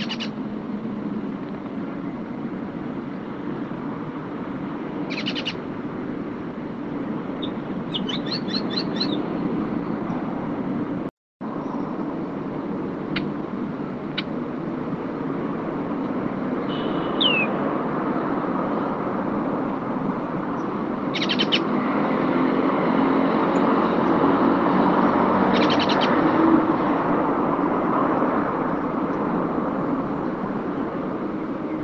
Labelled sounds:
Carib Grackle (Quiscalus lugubris)
- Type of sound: call, song
- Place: Sucumbíos: Parque Recreativo Nueva Loja, Lago Agrio, Ecuador
- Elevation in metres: 300
- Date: 2022-10-22 06:50
- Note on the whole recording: 5 cuts, the first three a female-plumaged bird in and on top of low trees at 06:50, 06:55 and 07:00 hrs, the fourth at 07:05 hrs same bird interacting with an adult male, the fifth at 08:00 hrs the adult male singing and calling from roof top